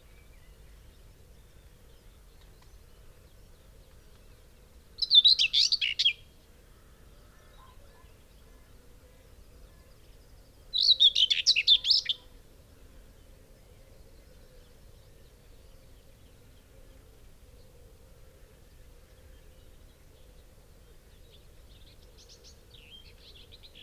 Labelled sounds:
Common Whitethroat (Curruca communis)
- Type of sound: song